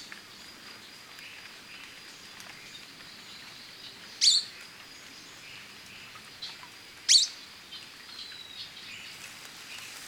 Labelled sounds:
Restinga Tyrannulet (Phylloscartes kronei)
- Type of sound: call